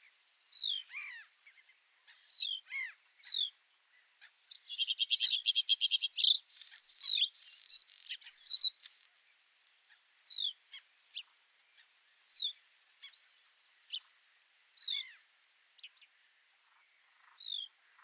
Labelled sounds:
Bluethroat (Luscinia svecica)
- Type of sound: song